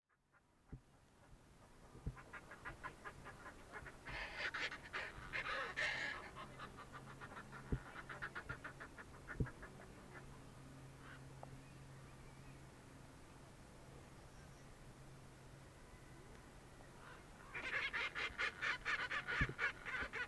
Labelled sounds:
Northern Fulmar (Fulmarus glacialis)
- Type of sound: call
- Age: adult
- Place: Horn Head, Ireland
- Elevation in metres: 100
- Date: 2021-07-11 12:30
- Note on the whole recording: Approximately 20 birds on cliff face at head, calling from nests as others flew around, sometimes landing. Several nests with young chicks